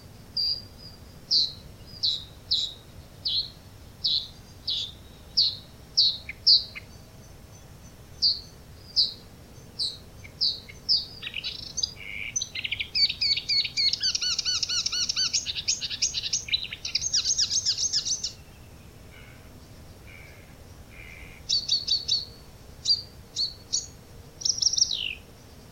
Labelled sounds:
Marsh Warbler (Acrocephalus palustris)
- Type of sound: song